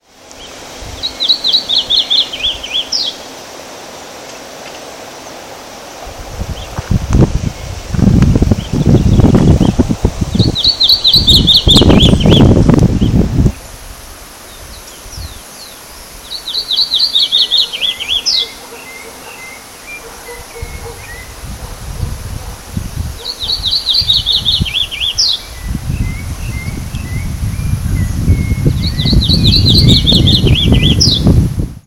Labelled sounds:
Southern Yellowthroat (Geothlypis velata)
- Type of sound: song
- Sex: male
- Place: Vale do Quilombo, Gramado, Rio Grande do Sul state, Brazil
- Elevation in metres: 600
- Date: 2013-10-31 10:00
- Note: Male singing after playback